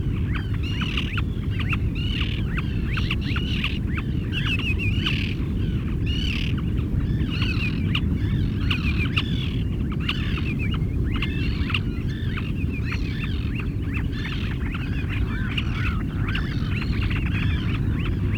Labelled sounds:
Semipalmated Plover (Charadrius semipalmatus)
- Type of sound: call